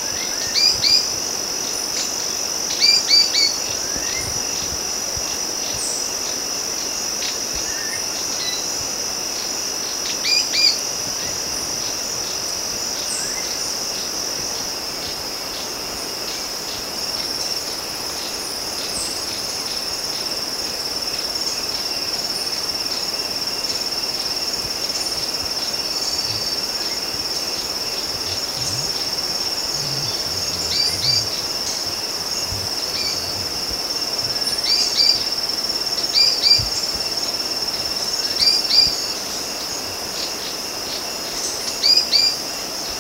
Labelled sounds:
Azara's Spinetail (Synallaxis azarae)